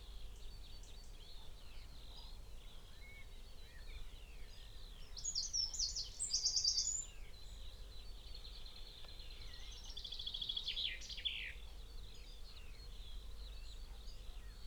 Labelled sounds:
Willow Warbler (Phylloscopus trochilus)